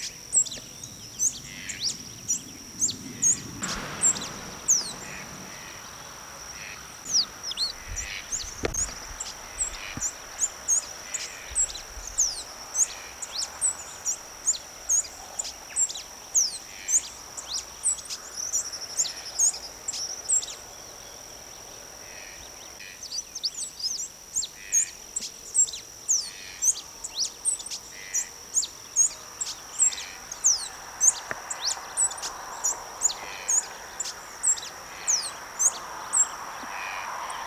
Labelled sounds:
Grey-throated Warbling Finch (Microspingus cabanisi)
- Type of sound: song